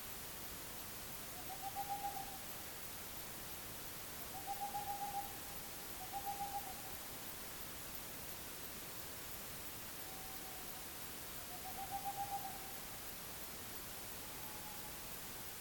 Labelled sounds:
Boreal Owl (Aegolius funereus)